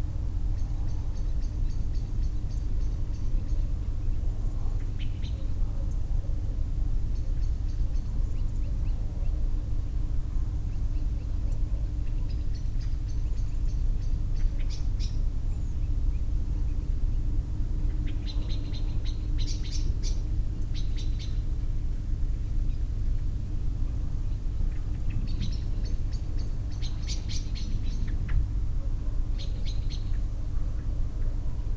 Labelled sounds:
Common Blackbird (Turdus merula)